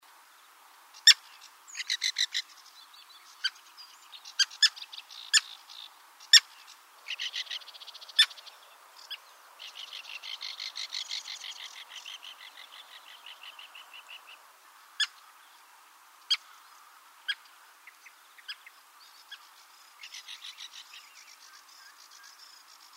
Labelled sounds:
Common Tern (Sterna hirundo)
- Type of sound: begging call, call
- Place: Buytenpark west, Zoetermeer, ZH, Netherlands
- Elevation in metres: -5
- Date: 2012-08-01 05:30
- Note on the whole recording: Various calls of two adulds foraging and a begging juvenile. [52.073, 4.451]